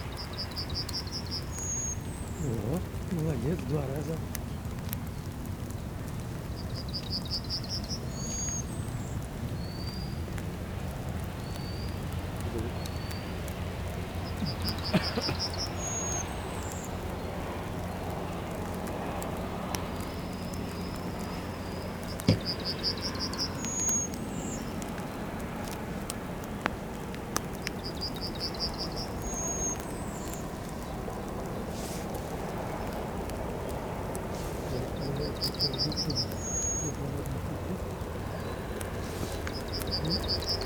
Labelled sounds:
Yellowhammer (Emberiza citrinella)
- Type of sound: song